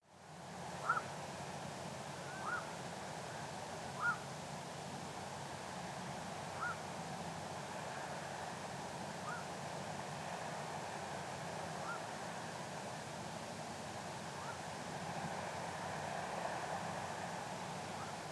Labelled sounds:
Black-crowned Night Heron (Nycticorax nycticorax)
- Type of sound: nocturnal flight call
- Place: Göksu deltası, Silifke, Mersin, Turkey
- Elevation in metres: 0
- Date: 2020-12-21 06:35
- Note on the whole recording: High-pass filtered (250Hz, 12dB). d100 + em172 stereo clippy